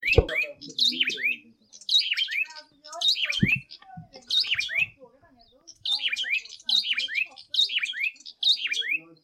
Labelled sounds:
Chubb's Cisticola (Cisticola chubbi)
- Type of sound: song
- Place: Chameleon lodge, Uganda
- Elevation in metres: 1800
- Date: 2018-01-24 17:30